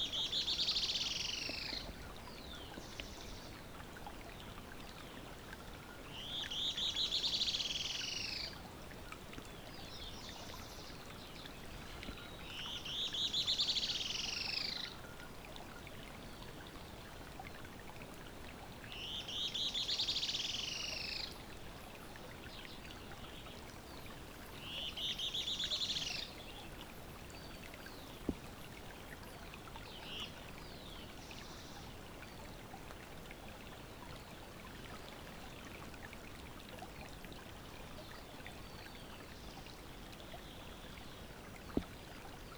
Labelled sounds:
Many-striped Canastero (Asthenes flammulata)
- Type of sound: song